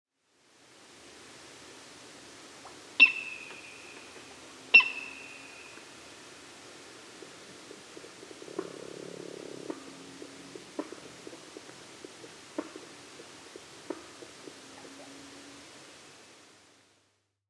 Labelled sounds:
Black-tailed Nativehen (Tribonyx ventralis)
- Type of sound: call
- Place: Mount Wood Homestead area, Sturt NP, New South Wales, Australia
- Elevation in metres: 130
- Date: 2020-08-29 04:30